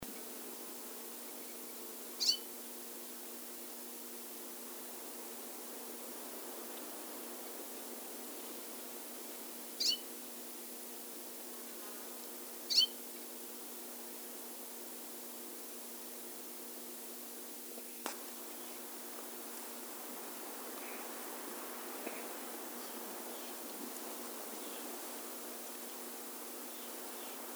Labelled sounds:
Hawaii Amakihi (Chlorodrepanis virens)
- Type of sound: call
- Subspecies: virens
- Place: Palila mangagement area, W slope Mauna Kea, Hawai'i (Big Island), Haw, United States
- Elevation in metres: 2000
- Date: 2001-01-01 09:45
- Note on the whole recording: Natural calls in open, semi-arid koa woodland scrub